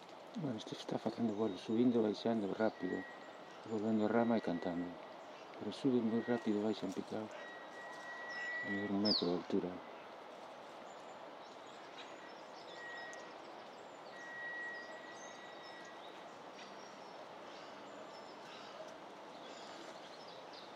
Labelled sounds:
Iberian Chiffchaff (Phylloscopus ibericus)
- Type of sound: subsong